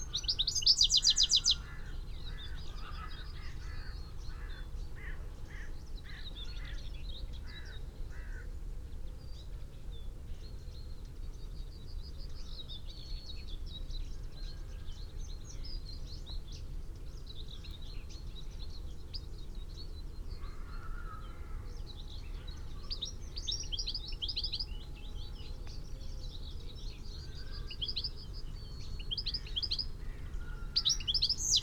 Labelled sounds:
European Goldfinch (Carduelis carduelis)